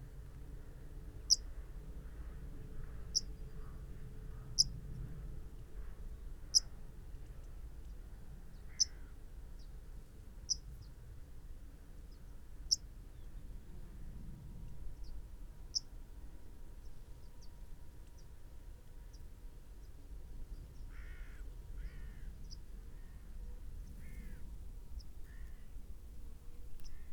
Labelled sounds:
Corn Bunting (Emberiza calandra)
- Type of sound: call